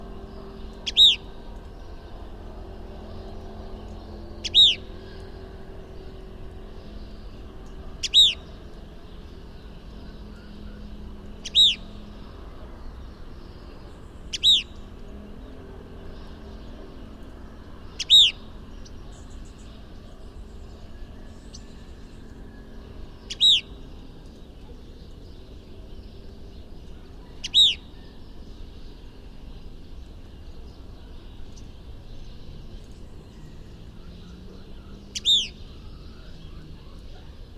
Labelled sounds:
Cassin's Kingbird (Tyrannus vociferans)
- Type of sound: call
- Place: Oaxaca, San Augustin Etla, terreno de Golf, Mexico
- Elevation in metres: 1700
- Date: 2016-11-04 07:00
- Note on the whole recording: Wildtronics mono Amplified DR05 seen